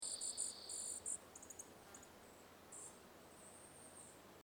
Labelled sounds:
Dark-eyed Junco (Junco hyemalis)
- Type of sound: call
- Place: Beluga, Kenai Peninsula Borough, Alaska, United States
- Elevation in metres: 40
- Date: 2015-07-03 13:30